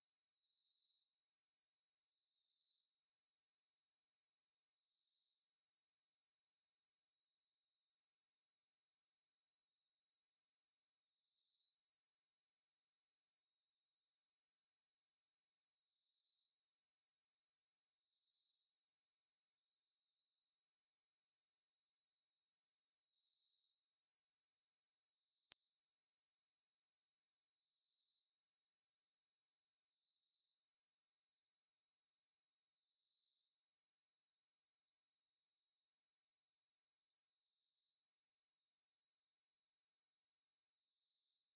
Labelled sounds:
Western Barn Owl (Tyto alba)